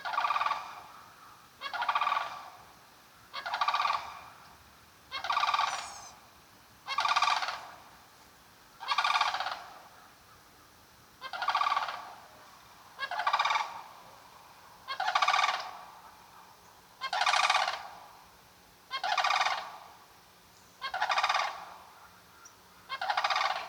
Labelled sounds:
Sandhill Crane (Antigone canadensis)
- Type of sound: call